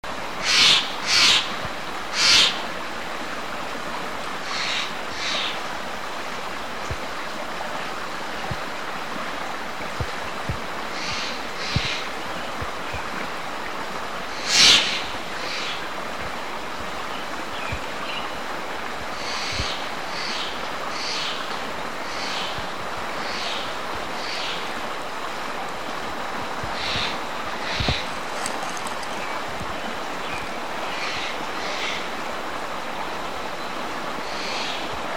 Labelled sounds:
Steller's Jay (Cyanocitta stelleri)
- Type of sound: call
- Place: Sra. Madre Occidental near Madera, Chihuahua, Mexico
- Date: 2006-07-17
- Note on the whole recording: score for typical series of harsh calls. some longer, some shorter